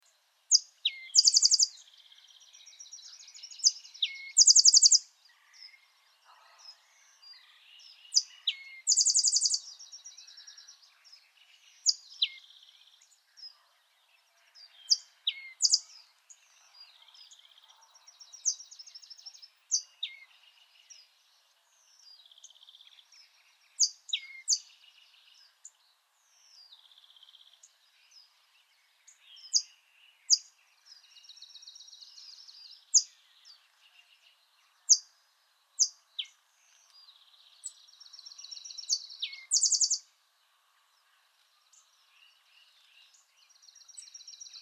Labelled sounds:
Rufous-winged Sparrow (Peucaea carpalis)
- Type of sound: call, song
- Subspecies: carpalis
- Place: San Bernardino National Wildlife Refuge, Cochise County, Arizona, United States
- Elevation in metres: 1100
- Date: 2020-04-29 06:35